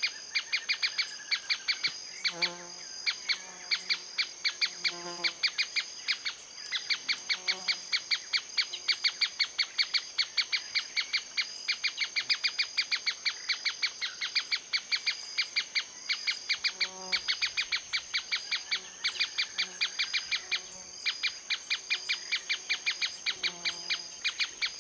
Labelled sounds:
Striated Softtail (Thripophaga macroura)
- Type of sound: alarm call